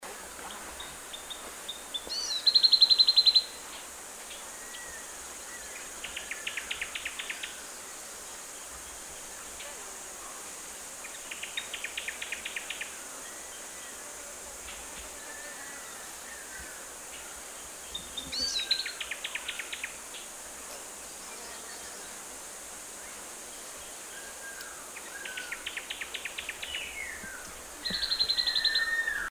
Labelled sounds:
Souimanga Sunbird (Cinnyris sovimanga)
- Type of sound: song
- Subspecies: apolis
- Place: Zombitse-Vohibasia National Park, Madagascar
- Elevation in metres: 800
- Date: 2013-11-23 11:00